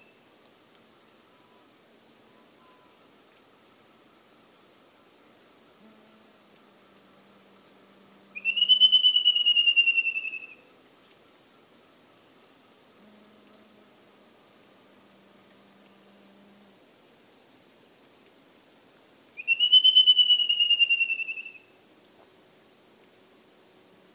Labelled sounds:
Slaty-crowned Antpitta (Grallaricula nana)